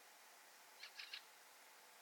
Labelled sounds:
Fieldfare (Turdus pilaris)
- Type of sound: nocturnal flight call
- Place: Coulaines, Sarthe, Pays de la Loire, France
- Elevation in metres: 50
- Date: 2020-11-11 03:30